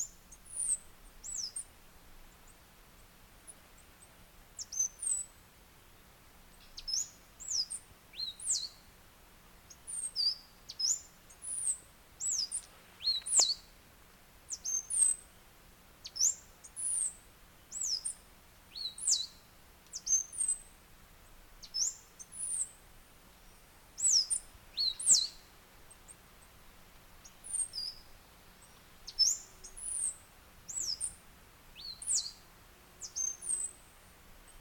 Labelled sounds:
Grey-browed Brushfinch (Arremon assimilis)